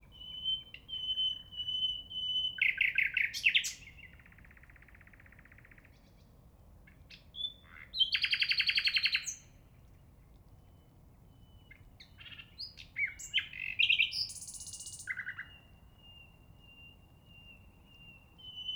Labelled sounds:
Common Nightingale (Luscinia megarhynchos)
- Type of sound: duet, song
- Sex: male
- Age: adult
- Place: Knepp Castle Estate Walkers’ Car Park (near Dial Post), West Sussex, England, United Kingdom
- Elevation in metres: 30
- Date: 2023-04-24 02:10
- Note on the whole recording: Competitive song tactics between two Nightingales: song-matching, song-alternating, over-singing, and a higher proportion of song whistles than usual, including a high frequency softer whistle acting as a close-range aggressive message to its rival. There is also a third Nightingale in the distance. Weather conditions: clear skies after heavy rain; 7-8 degrees Celsius; wind W 6.2mph. The road nearby can be heard (A24). It is early Monday morning. This recording is unaltered (no EQ, no cuts). A longer version of this recording is available on request